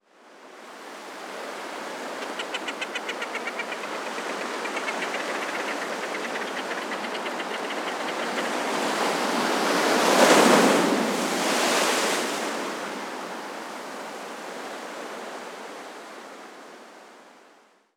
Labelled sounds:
Inca Tern (Larosterna inca)
- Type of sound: call, song
- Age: adult
- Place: Borgoño - Salinas Norte, Chile
- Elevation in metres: 20
- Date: 2022-10-30 00:30
- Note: ZOOM0014_Tr1. - Gaviotin monja - Llamados colectivos.WAV